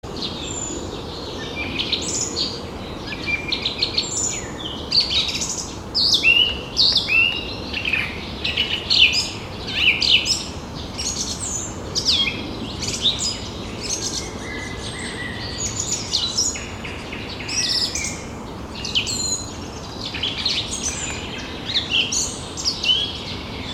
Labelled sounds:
Song Thrush (Turdus philomelos)
- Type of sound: call, song
- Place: Cheboksary, gorod Cheboksary, Chuvashia, Russian Federation
- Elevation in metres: 170
- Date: 2015-06-17 09:00